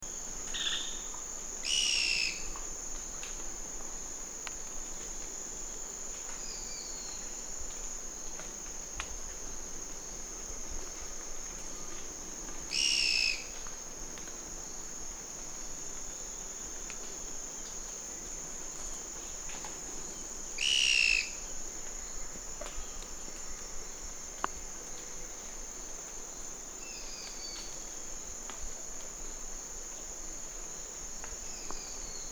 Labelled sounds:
Double-banded Pygmy Tyrant (Lophotriccus vitiosus)
- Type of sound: song
- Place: Parque Nacional da Serra do Divisor, State of Acre, Brazil
- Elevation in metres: 250
- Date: 2019-05-12 07:00